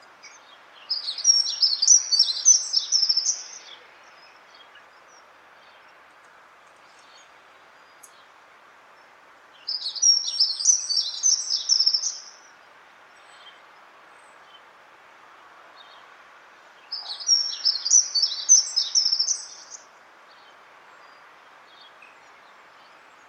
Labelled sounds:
Dunnock (Prunella modularis)
- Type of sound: song
- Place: Brederolaan, Eindhoven, Noord-Brabant, Netherlands
- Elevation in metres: 20
- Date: 2024-02-28 10:05